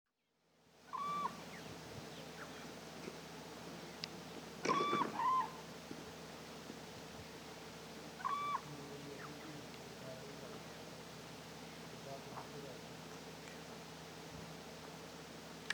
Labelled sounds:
Black-necked Crane (Grus nigricollis)
- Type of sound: call, duet
- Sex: female, male
- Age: adult
- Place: Tstartsapuk Tso, India
- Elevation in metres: 4500
- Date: 2021-08-20 06:41